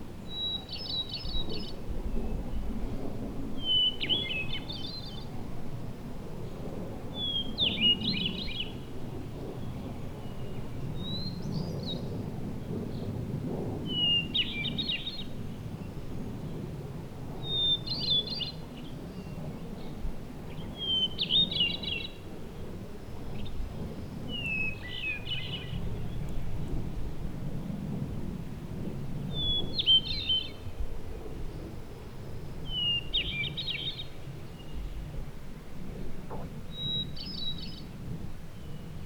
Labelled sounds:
Hermit Thrush (Catharus guttatus)
- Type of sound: song